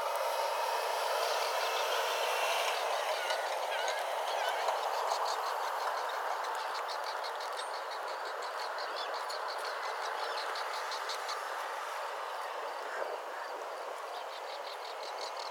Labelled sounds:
Laughing Gull (Leucophaeus atricilla)
- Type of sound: call
- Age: juvenile
- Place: Keyport, Monmouth County, New Jersey, United States
- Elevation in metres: 10
- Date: 2020-08-29 14:30
- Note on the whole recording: Bayfront